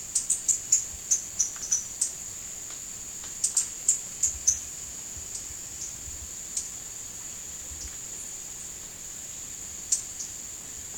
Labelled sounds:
Three-striped Warbler (Basileuterus tristriatus)